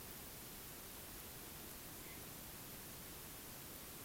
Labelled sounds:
Grey Heron (Ardea cinerea)
- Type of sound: nocturnal flight call
- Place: EIN Alta Garrotxa - Cingles de Gitarriu, Spain
- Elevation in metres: 950
- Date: 2020-09-21 06:45